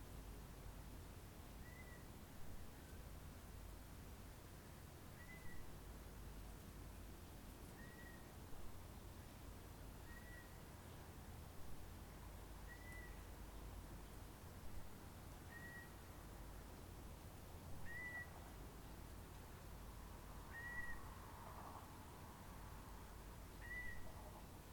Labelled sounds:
Eurasian Curlew (Numenius arquata)
- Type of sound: nocturnal flight call